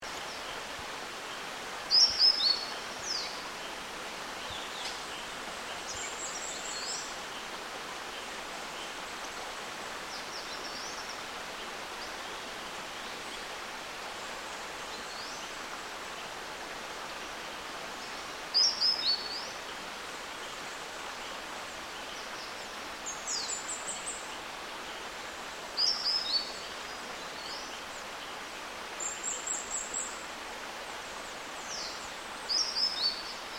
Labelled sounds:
Citrine Canary-flycatcher (Culicicapa helianthea)
- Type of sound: song
- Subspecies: panayensis
- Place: Negros; Mt. Canlaon, Philippines
- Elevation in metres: 1050
- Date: 2010-05-05
- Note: Previously published on AVoCet as AV10782. Certainty: 100%. ID determined by: not specifically indicated; recordist normally sees birds recorded and indicates if any question. GPS: estimate from Google Earth